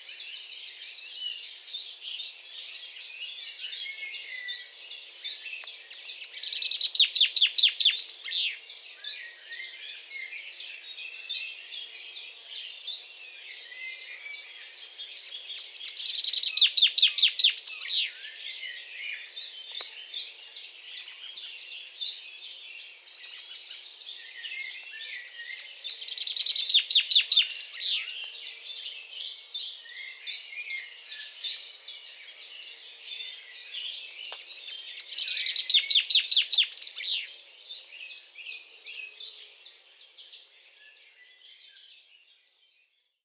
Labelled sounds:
Common Chaffinch (Fringilla coelebs)
- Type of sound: song